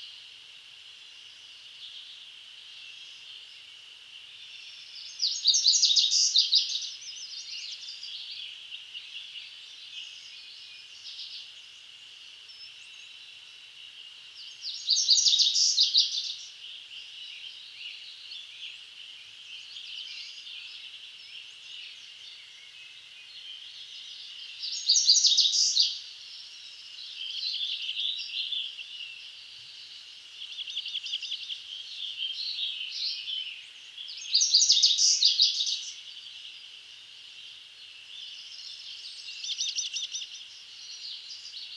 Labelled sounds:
Lazuli Bunting (Passerina amoena)
- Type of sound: song